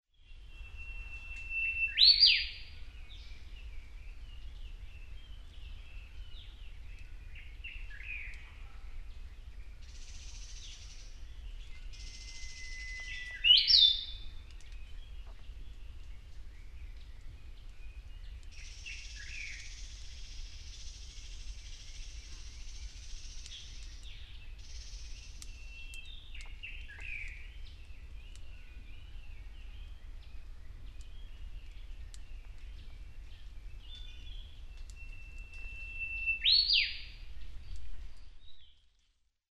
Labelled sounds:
Brown-flanked Bush Warbler (Horornis fortipes)
- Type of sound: song
- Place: Hangzhou Botanical Garden, Zhejiang, China
- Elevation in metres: 20
- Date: 2019-06-02 08:44
- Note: Song given from dense understory of broadleaf forest with bamboo